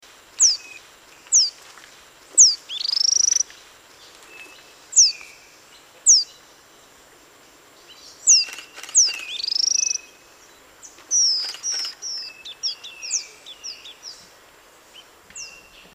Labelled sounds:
Slate-throated Gnatcatcher (Polioptila schistaceigula)
- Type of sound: call
- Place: Rio Silanche, Pedro Vicente Maldonado, Pichincha, Ecuador
- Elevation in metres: 450
- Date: 2010-07-21 11:50
- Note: various call types in this cut